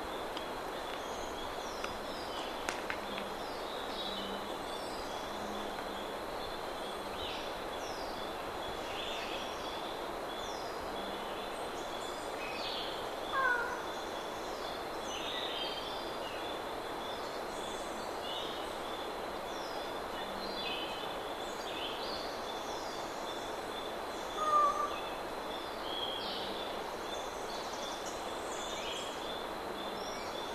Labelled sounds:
Collared Forest Falcon (Micrastur semitorquatus)
- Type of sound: call